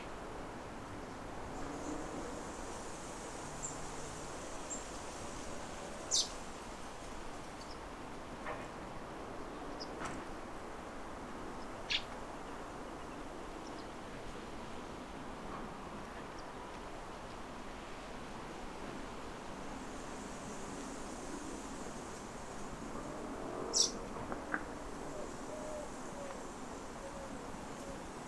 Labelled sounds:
Common Blackbird (Turdus merula)